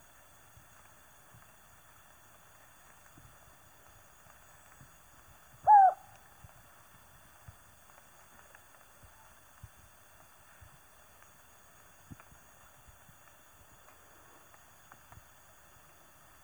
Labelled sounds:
Collared Scops Owl (Otus lettia)